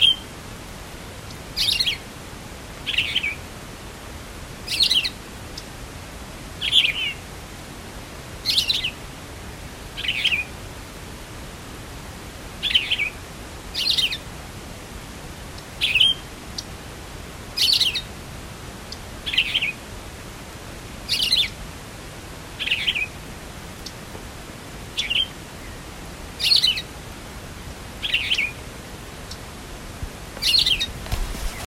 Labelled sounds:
Cassin's Finch (Haemorhous cassinii)
- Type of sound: song